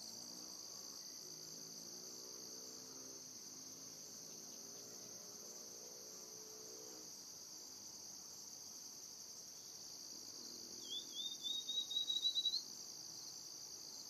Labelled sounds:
Field Sparrow (Spizella pusilla)
- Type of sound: song